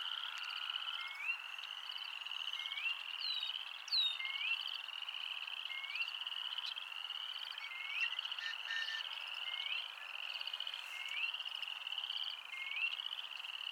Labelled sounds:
Sora (Porzana carolina)
- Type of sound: song